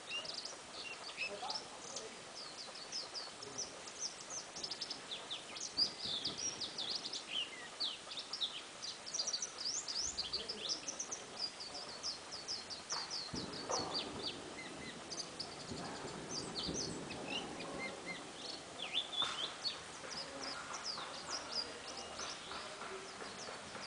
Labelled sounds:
Swinhoe's White-eye (Zosterops simplex)
- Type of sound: song